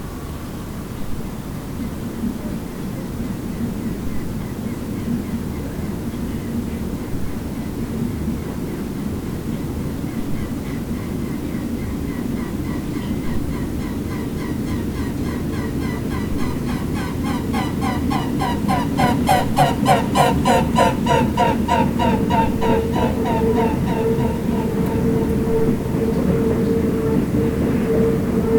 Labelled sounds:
Mute Swan (Cygnus olor)
- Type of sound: wingbeats
- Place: Amersfoort, Amersfoort, Utrecht, Netherlands
- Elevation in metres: 10
- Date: 2019-08-31 02:40